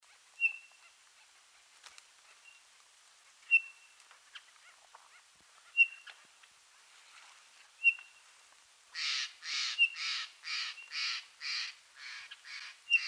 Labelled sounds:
Townsend's Solitaire (Myadestes townsendi)
- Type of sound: call
- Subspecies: townsendi
- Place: Middle Peak, San Diego, California, United States
- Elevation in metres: 1500
- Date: 1996-12-03
- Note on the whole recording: wintering bird, 1st recording of three on this date (others are XC351895 and XC351897)